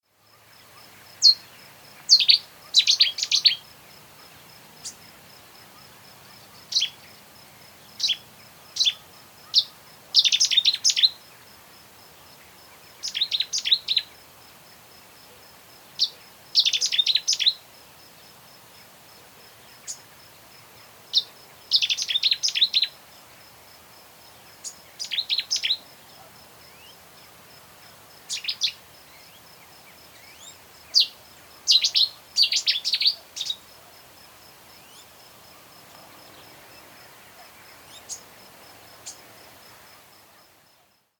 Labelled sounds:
Cetti's Warbler (Cettia cetti)
- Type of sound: song
- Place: Sentina Natural Regional Reserve, San Benedetto del Tronto, AP, Italy
- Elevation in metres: 0
- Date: 2016-08-05 19:00
- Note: Singing among reeds